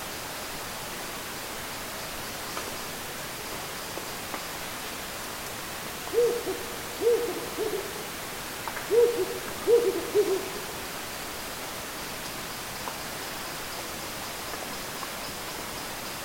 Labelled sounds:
African Wood Owl (Strix woodfordii)
- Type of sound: call